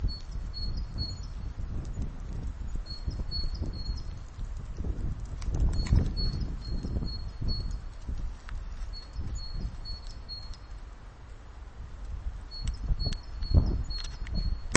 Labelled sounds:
Great Tit (Parus major)
- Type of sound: song
- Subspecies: major
- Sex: male
- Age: adult
- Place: Gmina Kęty (near Kęty), Powiat oświęcimski, Małopolskie, Poland
- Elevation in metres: 280
- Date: 2021-03-17 13:15